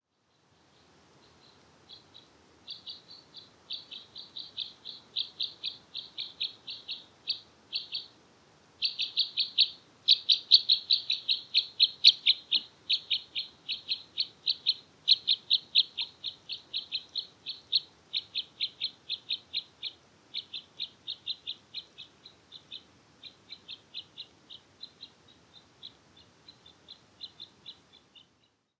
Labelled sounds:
Red Crossbill (Loxia curvirostra)
- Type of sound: flight call
- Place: Degersjön, Umeå Municipality, Västerbottens län, Sweden
- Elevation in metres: 50
- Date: 2024-03-10 16:00
- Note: SNR 51dB (ISO/ITU). Call type N4/C